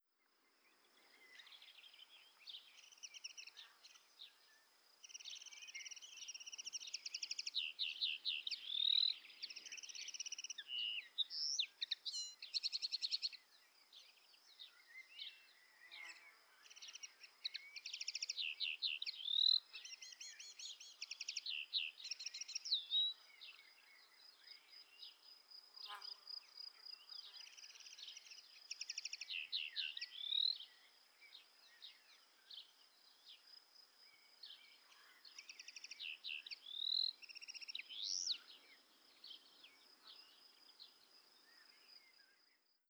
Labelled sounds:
Common Linnet (Linaria cannabina)
- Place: Arrondissement de Grasse (near Caussols), Alpes-Maritimes, Provence-Alpes-Côte d'Azur, France
- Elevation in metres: 1100
- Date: 2023-05-25 15:00